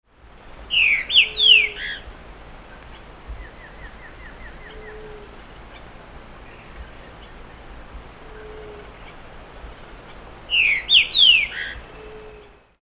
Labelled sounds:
Green-winged Saltator (Saltator similis)
- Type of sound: song
- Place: Yaguarete Forest, San Pedro, Paraguay
- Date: 2000-08-07